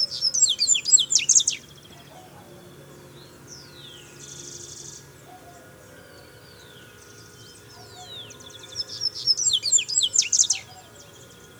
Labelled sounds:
Yellow-bellied Seedeater (Sporophila nigricollis)
- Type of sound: song